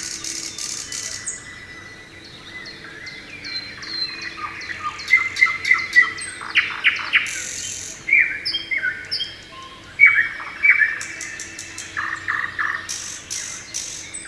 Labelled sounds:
Thrush Nightingale (Luscinia luscinia)
- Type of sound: song